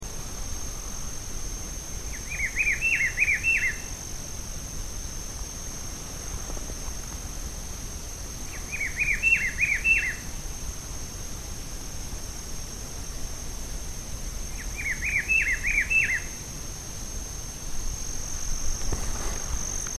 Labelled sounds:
Rufous-browed Peppershrike (Cyclarhis gujanensis)
- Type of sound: song
- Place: Gleba maior Reserva Biológica Estadual do Sassafrás, Doutor Pedrinho, Santa Catarina, Brazil
- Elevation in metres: 920
- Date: 2008-06-08